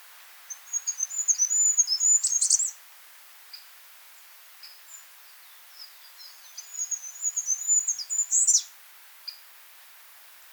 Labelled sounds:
Goldcrest (Regulus regulus)
- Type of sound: song